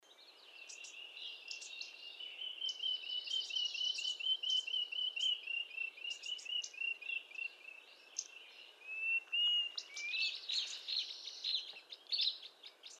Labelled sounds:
Greater Pewee (Contopus pertinax)
- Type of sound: trill
- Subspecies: pertinax
- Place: Mesa El Campanero, Yécora, Sonora, Mexico
- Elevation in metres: 2100
- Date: 2018-05-17 05:40